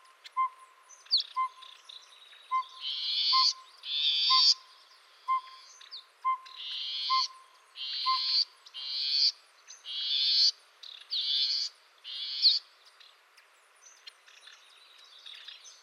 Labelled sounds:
Northern Pygmy Owl (Glaucidium californicum)
- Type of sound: song